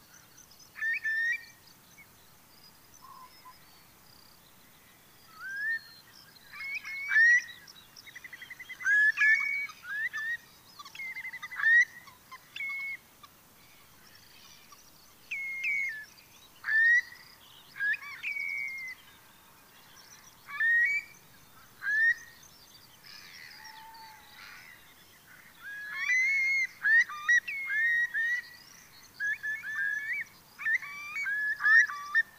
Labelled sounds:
Eurasian Curlew (Numenius arquata)
- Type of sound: nocturnal flight call